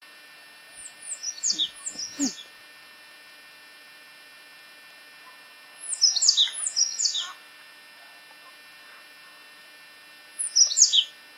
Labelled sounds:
African Blue Tit (Cyanistes teneriffae)
- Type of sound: call
- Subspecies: teneriffae
- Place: Valle Gran Rey, Isla de la Gomera, Canarias, Spain
- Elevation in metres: 10
- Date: 2004-12-21 07:00